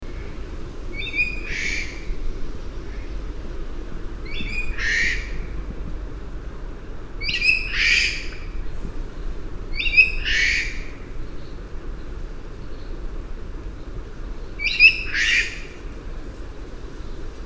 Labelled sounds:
White-winged Magpie (Urocissa whiteheadi)
- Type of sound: call
- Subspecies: xanthomelana
- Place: Măng Cành, Kon Plông, Kon Tum, Vietnam
- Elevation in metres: 1200
- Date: 2017-02-12 16:15